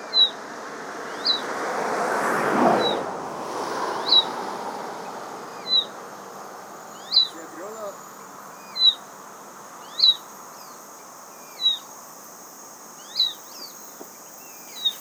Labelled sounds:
Maranon Spinetail (Synallaxis maranonica)
- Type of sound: song